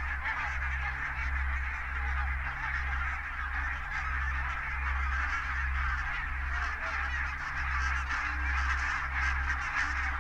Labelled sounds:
Barnacle Goose (Branta leucopsis)